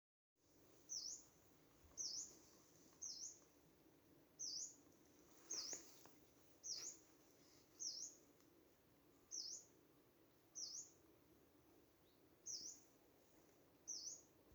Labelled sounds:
Yellow-browed Warbler (Phylloscopus inornatus)
- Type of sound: call
- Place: Armorique Natural Regional Park (near Ouessant), Finistère, Bretagne, France
- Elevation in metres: 20
- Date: 2020-10-18 16:00